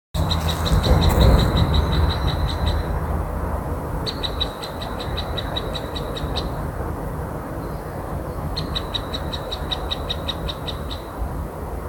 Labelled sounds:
Middle Spotted Woodpecker (Dendrocoptes medius)
- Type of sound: call
- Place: Osijek, Osijek Oblast, Osijek-Baranja County, Croatia
- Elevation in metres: 50
- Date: 2021-10-19 16:00